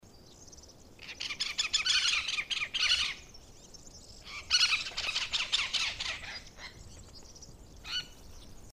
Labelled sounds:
Great Spotted Cuckoo (Clamator glandarius)
- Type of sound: song
- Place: Timoneda d'Alfés, Lleida, Catalonia, Spain
- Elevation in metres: 150
- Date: 2009-03-15 10:30
- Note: two birds during courtship display